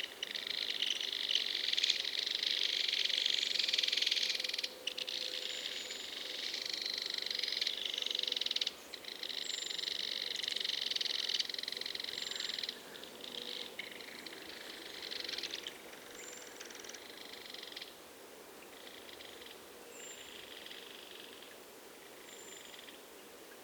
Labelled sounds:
Belted Kingfisher (Megaceryle alcyon)
- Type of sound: call